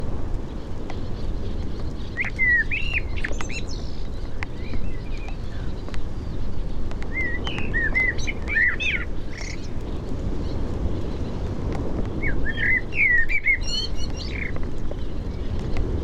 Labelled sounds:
Common Blackbird (Turdus merula)
- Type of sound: song
- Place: Ireland (near Kilcoole), Wicklow, County Wicklow, Ireland
- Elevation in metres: 30
- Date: 2021-05-05 18:30